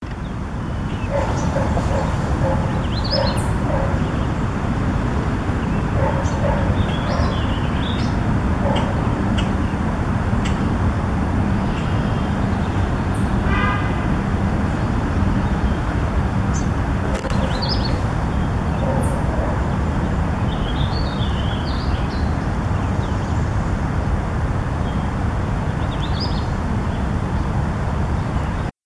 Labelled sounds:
Magnolia Warbler (Setophaga magnolia)
- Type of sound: call, song
- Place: Ohio (near Cleveland Heights), Cuyahoga County, Ohio, United States
- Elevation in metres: 280
- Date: 2018-05-17 07:30
- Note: At Shaker Lakes, a suburban park with woods and small lakes. I'm interested in the rapidly rising and then falling vocalization at about 3, 17.5, and 26 seconds, but will be happy with other IDs too. The only suggestion I've gotten is Magnolia Warbler, and they were certainly present